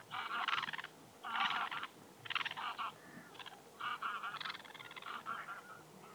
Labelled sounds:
Great Egret (Ardea alba)
- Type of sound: call
- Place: Mankhan, Khovd, Mongolia
- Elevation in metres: 1300
- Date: 2018-09-23 07:00